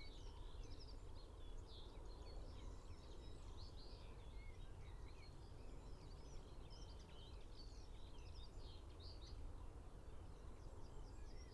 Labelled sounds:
Common Linnet (Linaria cannabina)
- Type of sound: song